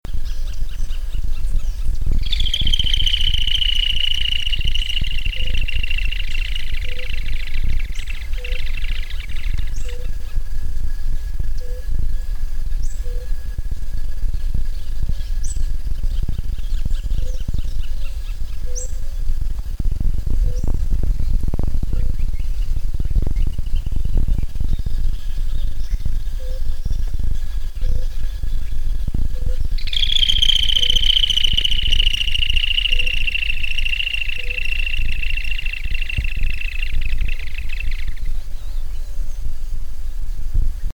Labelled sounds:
Krattrikse (Laterallus viridis)
- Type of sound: song
- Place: Morro de Calzada, San Martin, Peru
- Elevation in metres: 1000
- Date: 2005-09-04 8:00